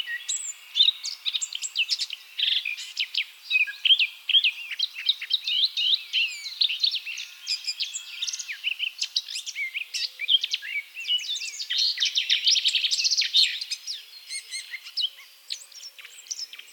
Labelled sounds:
Eurasian Blackcap (Sylvia atricapilla)